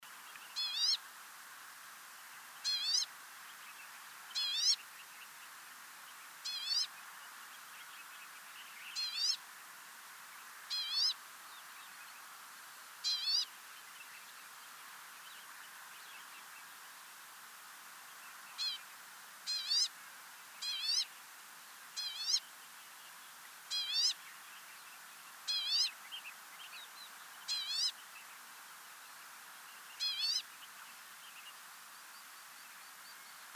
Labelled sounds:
Nile Valley Sunbird (Hedydipna metallica)
- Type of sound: call
- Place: Hullatal Ahwass, Sabya, Jazan Province, Saudi Arabia
- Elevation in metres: 60
- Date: 2021-12-06 07:25